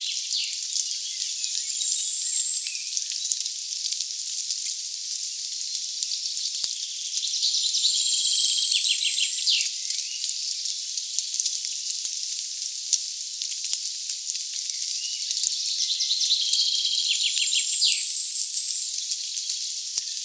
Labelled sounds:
Common Firecrest (Regulus ignicapilla)
- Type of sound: song?/call?
- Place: Augsburg, Siebentischwald, south-west Schiessplatzheide, Germany
- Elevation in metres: 500
- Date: 2014-05-15 07:00